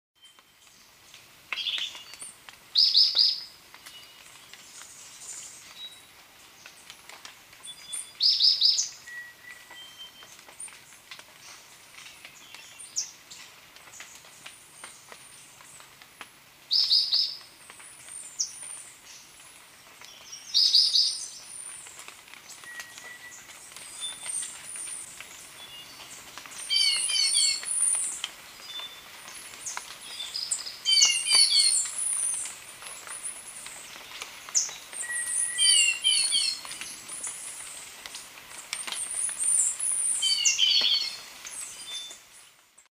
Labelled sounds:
Orange-bellied Euphonia (Euphonia xanthogaster)
- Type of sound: duet
- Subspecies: quitensis
- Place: Pichincha: 1-4 km SSW of Tandayapa, Ecuador
- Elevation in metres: 1900
- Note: Moore et al. 2013: Bird Sounds of Ecuador DVD Female giving tick-note. A long section was edited out between the two song types